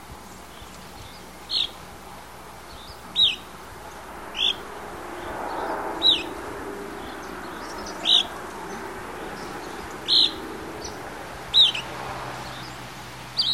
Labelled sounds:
Mountain Elaenia (Elaenia frantzii)
- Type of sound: dawn song